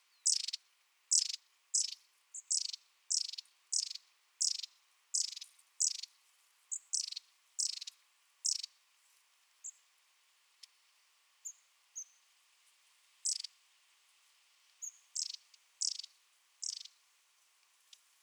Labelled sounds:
Long-tailed Tit (Aegithalos caudatus)